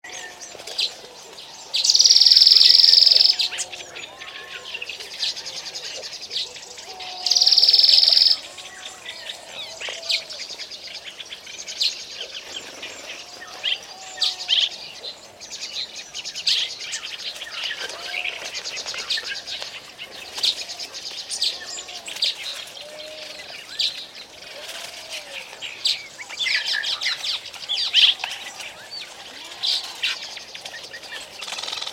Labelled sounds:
Namaqua Warbler (Phragmacia substriata)
- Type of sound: song
- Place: Emthanjeni Local Municipality, Bo-Karoo, Northern Cape, South Africa
- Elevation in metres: 1300
- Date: 2020-10-19 07:00
- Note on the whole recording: Lots of sheep calling in recording